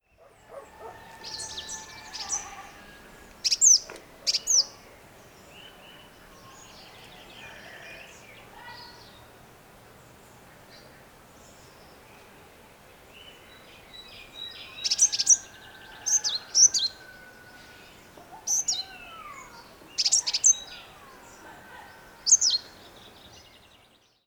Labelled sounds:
African Blue Tit (Cyanistes teneriffae)
- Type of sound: song
- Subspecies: ultramarinus
- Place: Ain Soltane, Ghardimaou, Gouvernorat de Jendouba, Tunisia
- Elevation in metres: 750
- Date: 2015-05-14 17:00